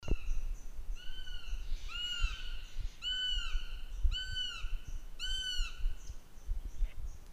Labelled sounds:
Northern Goshawk (Accipiter gentilis)
- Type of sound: call
- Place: Upper Ramsey Canyon, Cochise County, Arizona, United States
- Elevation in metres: 2000
- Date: 2017-08-21 12:00
- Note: Two young NOGOs were calling and cruising around the upper reaches of Ramsey Canyon. One made a pass at a STJA but missed